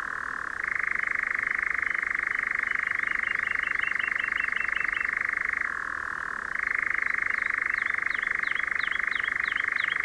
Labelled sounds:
European Nightjar (Caprimulgus europaeus)
- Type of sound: song